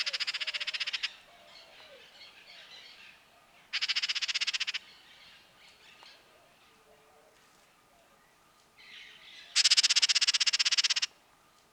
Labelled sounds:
Streak-backed Oriole (Icterus pustulatus)
- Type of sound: call